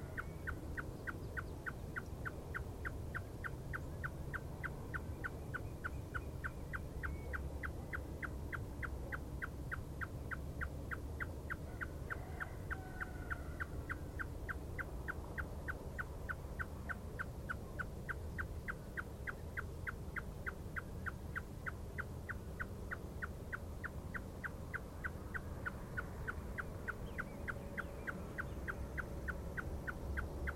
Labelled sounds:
Marsh Tapaculo (Scytalopus iraiensis)
- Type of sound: song